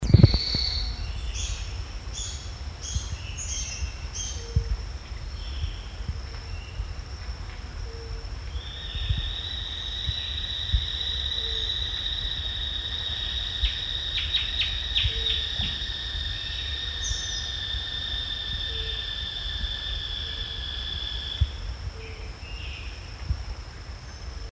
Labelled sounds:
Santa Marta Tapaculo (Scytalopus sanctaemartae)
- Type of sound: duet
- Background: Turdus flavipes (call and song), Geotrygon linearis (song)
- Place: Magdalena: San Lorenzo ridge, Sierra Nevada de Santa Marta, Colombia
- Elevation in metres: 1820
- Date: 2007-02-04 16:40
- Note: Humid forest. Krabbe (2008) cut 2. Tape reference: A 104-107